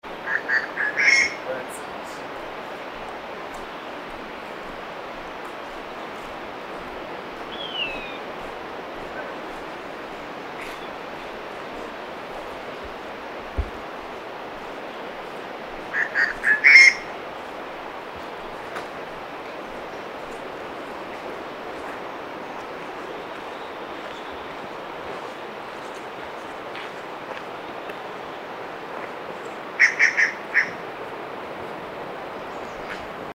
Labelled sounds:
Grey Treepie (Dendrocitta formosae)
- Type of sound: call
- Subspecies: himalayana
- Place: Jigme Dorji National Park, Tashitang, Bhutan
- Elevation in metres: 1700
- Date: 2012-11-05 09:00